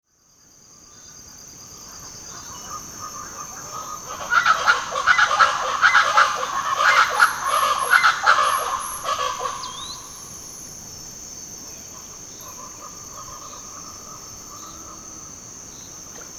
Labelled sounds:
Little Chachalaca (Ortalis motmot)
- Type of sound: Call
- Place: Maripasoula, Grand Inini, French Guiana
- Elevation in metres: 90
- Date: 2011-10-04
- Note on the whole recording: just at dawn, along a creek